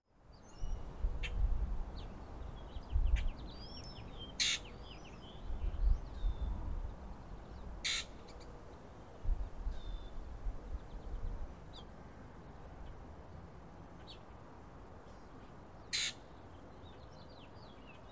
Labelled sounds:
Common Grackle (Quiscalus quiscula)
- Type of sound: call, song
- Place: Lyons, Boulder County, Colorado, United States
- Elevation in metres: 1700
- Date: 2016-05-11 11:11
- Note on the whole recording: Several birds were calling with song near the end of the recording. They were along a road in hackberry trees